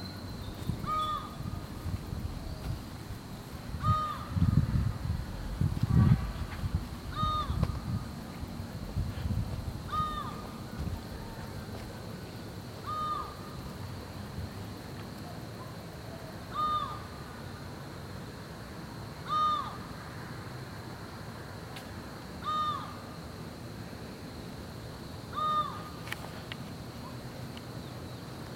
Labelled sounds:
Laughing Falcon (Herpetotheres cachinnans)
- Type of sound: song